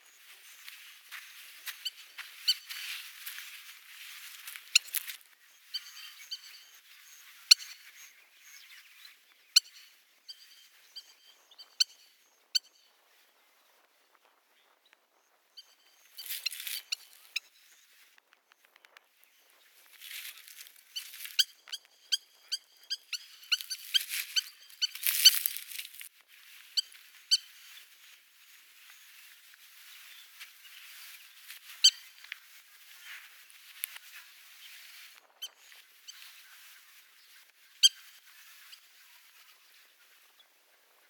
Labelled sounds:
Spur-winged Lapwing (Vanellus spinosus)
- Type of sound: call
- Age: adult
- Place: East Shewa, Oromia, Ethiopia
- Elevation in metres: 1600
- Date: 2019-10-27 13:00
- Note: Calls from several individuals, about 100 meters on grassy and sandy ground from lake